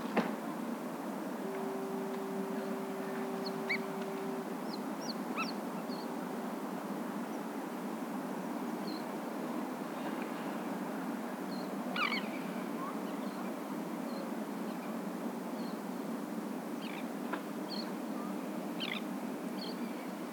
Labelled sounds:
Elegant Tern (Thalasseus elegans)
- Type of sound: call